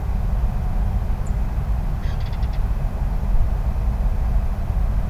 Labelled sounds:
Ring Ouzel (Turdus torquatus)
- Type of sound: nocturnal flight call
- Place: Châlons-en-Champagne, Marne, Grand Est, France
- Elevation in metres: 80
- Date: 2022-10-04 06:00